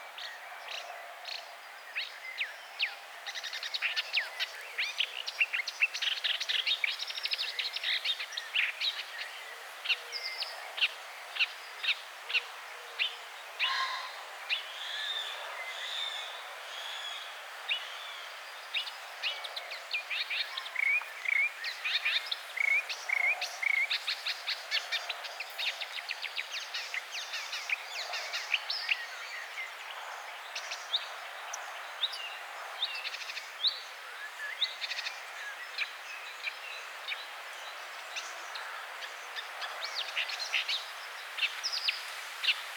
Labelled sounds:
Marsh Warbler (Acrocephalus palustris)
- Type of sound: song